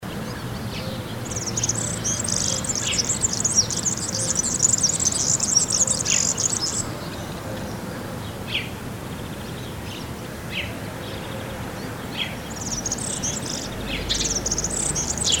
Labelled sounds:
European Serin (Serinus serinus)
- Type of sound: call, song
- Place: Nalliers, Pays de la Loire, France
- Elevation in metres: 10
- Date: 2011-07-30 07:37
- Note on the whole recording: Song from TV aerial. Last two calls given in flight